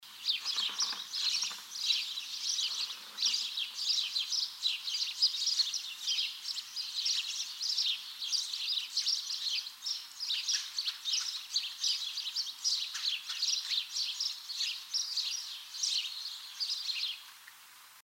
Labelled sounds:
House Sparrow (Passer domesticus)
- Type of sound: call
- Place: Hawk Woods Nature Center, Oakland County, Michigan, United States
- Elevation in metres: 280
- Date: 2016-02-13 08:30